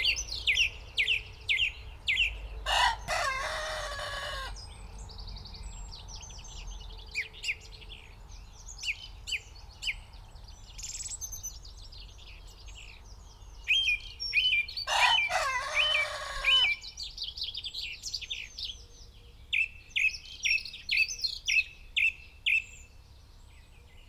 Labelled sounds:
Song Thrush (Turdus philomelos)
- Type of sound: song